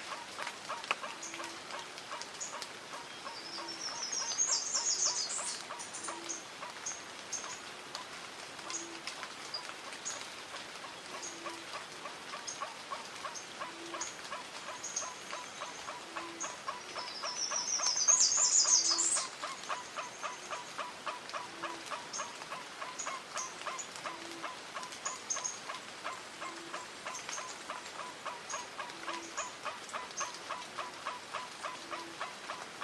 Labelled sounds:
Bearded Guan (Penelope barbata)
- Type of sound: alarm call